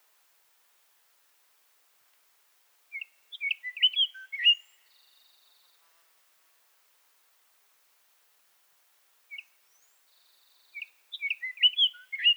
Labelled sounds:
Scott's Oriole (Icterus parisorum)
- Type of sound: song